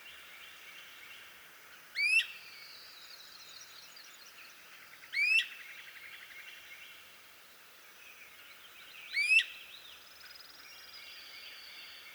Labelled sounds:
Great Crested Flycatcher (Myiarchus crinitus)
- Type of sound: call